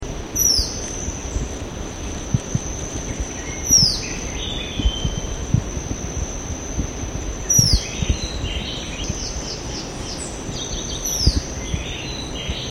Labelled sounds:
Crimson-collared Tanager (Ramphocelus sanguinolentus)
- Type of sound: call
- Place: Virgen del Socorro, Costa Rica
- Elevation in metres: 800
- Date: 2007-08-04 10:00
- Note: A high elevation for the species, was observed quite well while calling